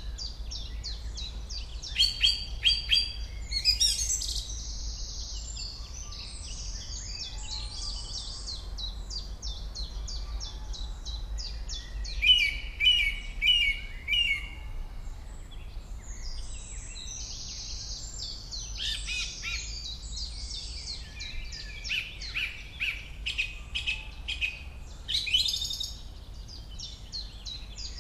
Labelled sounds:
Song Thrush (Turdus philomelos)
- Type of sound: song